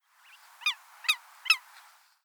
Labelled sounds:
Andean Lapwing (Vanellus resplendens)
- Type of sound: alarm call, call
- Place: Visviri, Chile
- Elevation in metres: 4100
- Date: 2019-08-02 10:00